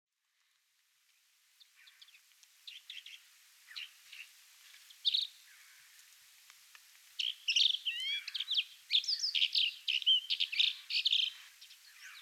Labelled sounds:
Alpine Accentor (Prunella collaris)
- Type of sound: call, flight call, song
- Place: La Val·lota, Asturies, Spain
- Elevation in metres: 1700
- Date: 2021-02-28 10:30